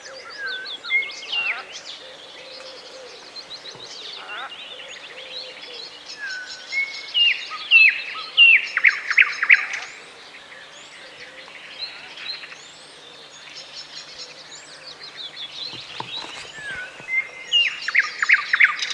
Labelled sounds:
Thrush Nightingale (Luscinia luscinia)
- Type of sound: song
- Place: Falsterbo, Fyrvägen-midt, Sweden
- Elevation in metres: 8
- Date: 2011-05-26 05:25